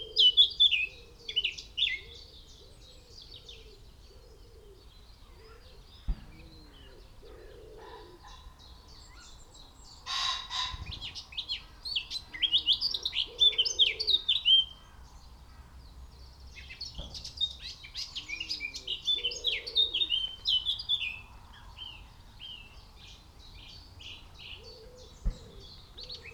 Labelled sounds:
Eurasian Blackcap (Sylvia atricapilla)
- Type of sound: song